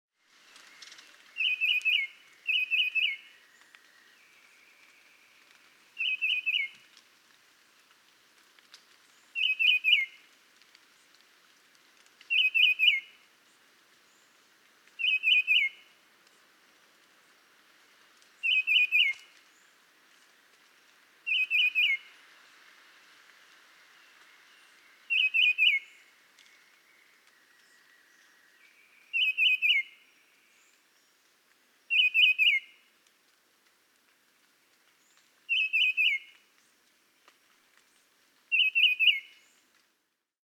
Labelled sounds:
White-breasted Wood Wren (Henicorhina leucosticta)
- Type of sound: song
- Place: Cerro Azul area, Panama
- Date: 2015-02-23 7:00